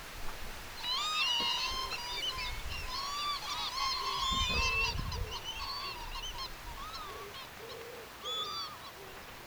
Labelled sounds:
Northern Lapwing (Vanellus vanellus)
- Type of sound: call
- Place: 1st screen at Otmoor RSPB, Oxfordshire, England, United Kingdom
- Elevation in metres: 60
- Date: 2021-09-11 14:40
- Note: Flock of about 120 lapwings standing on a bank. More behaviour not recorded. Sunny afternoon. No edits made, recorded using Olympus LS-P1